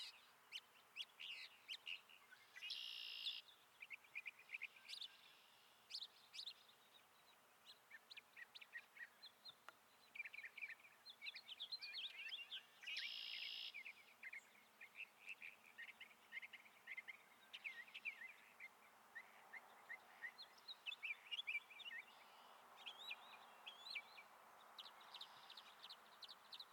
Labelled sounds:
Northern Mockingbird (Mimus polyglottos)
- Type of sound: song